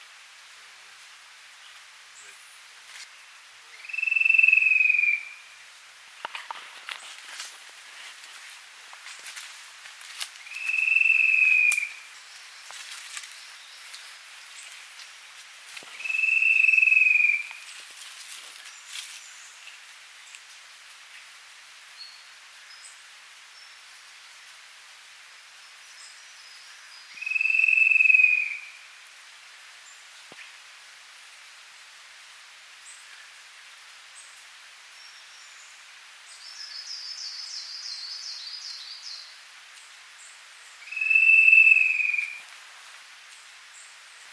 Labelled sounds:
Fan-tailed Cuckoo (Cacomantis flabelliformis)
- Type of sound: song
- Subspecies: excitus
- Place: Mount Hagen, Western Highlands Province, Papua New Guinea
- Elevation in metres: 2300
- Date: 2019-09-12 15:45
- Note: Calls from single individual near the end of the Lodge's Forest Trail